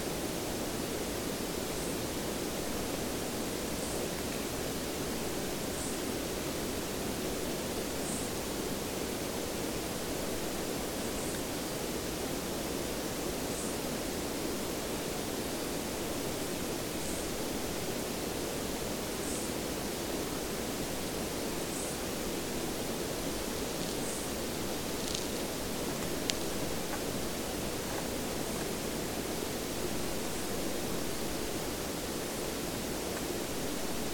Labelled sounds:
Northern Saw-whet Owl (Aegolius acadicus)